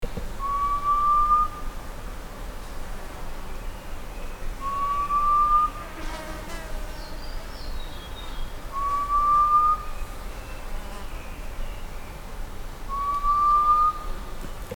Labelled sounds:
White-necklaced Partridge (Arborophila gingica)
- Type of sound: song
- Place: Emei Feng, Fujian, China
- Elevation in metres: 950
- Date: 2014-06-15 08:30